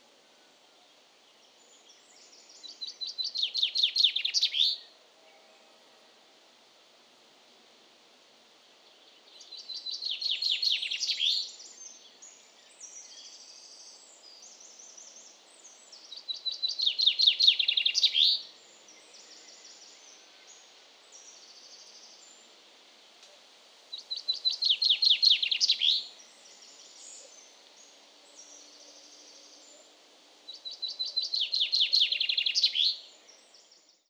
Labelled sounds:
Common Chaffinch (Fringilla coelebs)
- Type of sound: song